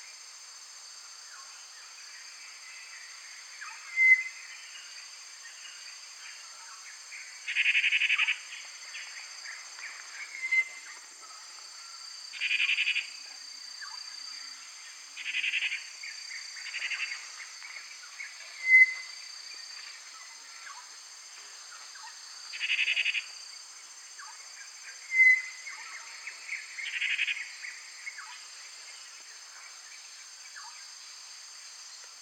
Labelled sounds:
Rwenzori Batis (Batis diops)